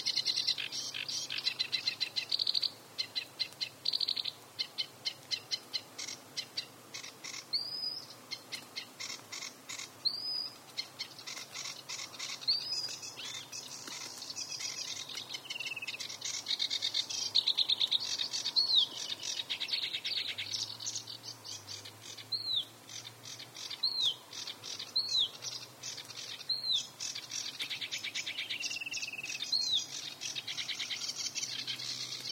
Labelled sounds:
Sedge Warbler (Acrocephalus schoenobaenus)
- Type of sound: song